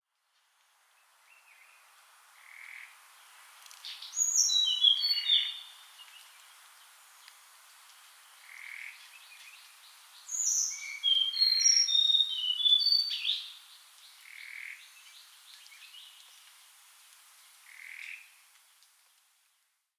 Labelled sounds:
Hill Blue Flycatcher (Cyornis whitei)
- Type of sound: song
- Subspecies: whitei
- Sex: male
- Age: adult
- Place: Na Hin Forest, Khammouane Province, Laos
- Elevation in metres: 190
- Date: 2019-05-12 10:30